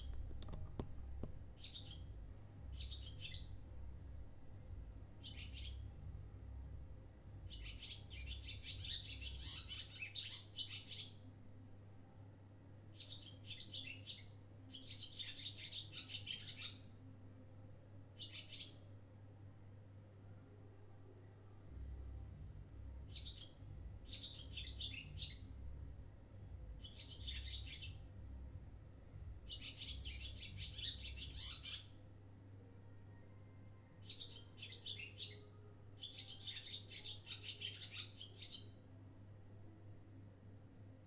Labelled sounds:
Barn Swallow (Hirundo rustica)
- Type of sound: song
- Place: Rodos (near Lindos), Southern Aegean, Egeo, Greece
- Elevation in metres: 40
- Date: 2015-04-12 04:00
- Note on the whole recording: Swallow near a Greek night club